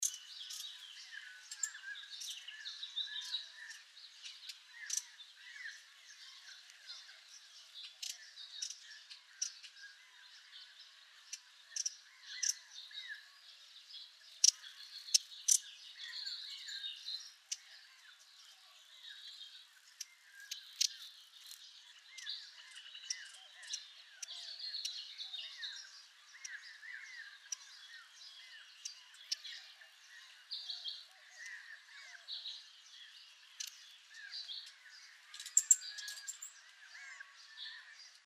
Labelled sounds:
Broad-billed Hummingbird (Cynanthus latirostris)
- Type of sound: call
- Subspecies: magicus
- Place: Alamos, Sonora, Mexico
- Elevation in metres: 300
- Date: 2018-05-14 13:31
- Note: calls of males at feeder, rattles plus a high call after 0:01 and a high-pitched interaction between two males after 0:35